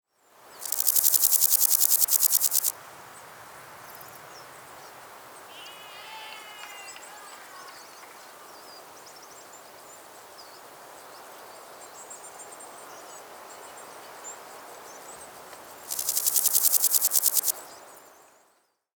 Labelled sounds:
Chorthippus binotatus
- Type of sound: calling song
- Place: Puerto de la Fuenfria, Revenga, Segovia, Castilla y León, Spain
- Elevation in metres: 1800
- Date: 2016-08-15 14:35
- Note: High-pass filtered. Temperature unknown. me66